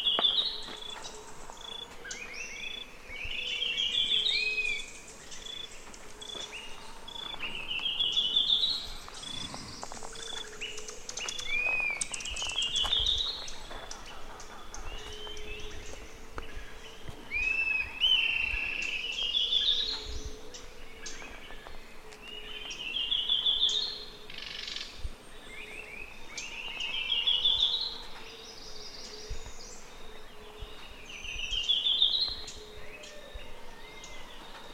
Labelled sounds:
Golden Vireo (Vireo hypochryseus)
- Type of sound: song